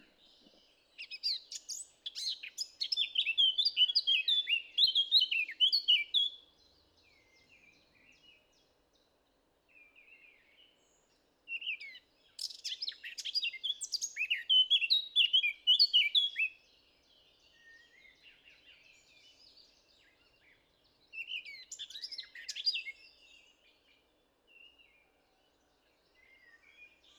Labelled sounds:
Eurasian Blackcap (Sylvia atricapilla)
- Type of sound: song
- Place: Bonrepos, Hautes-Pyrénées, Occitanie, France
- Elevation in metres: 500
- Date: 2018-05-16 07:00
- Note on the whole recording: Tascam DR05 - Wildtronics parabole - Male number 3